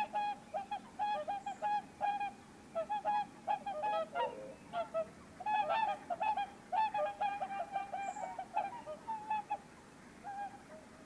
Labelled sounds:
Whooper Swan (Cygnus cygnus)